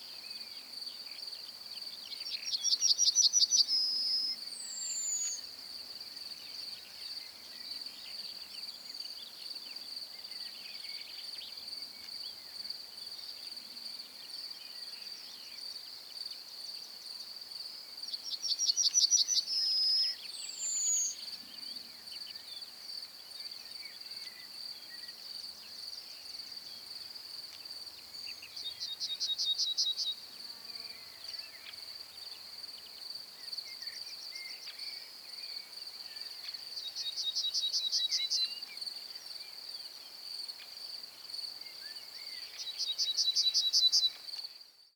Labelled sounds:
Yellowhammer (Emberiza citrinella)
- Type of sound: song